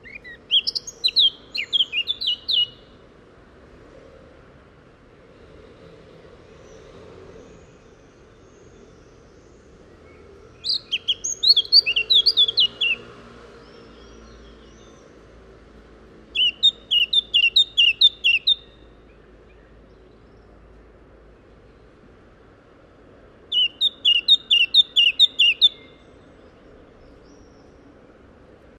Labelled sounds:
Eurasian Blackcap (Sylvia atricapilla)
- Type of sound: song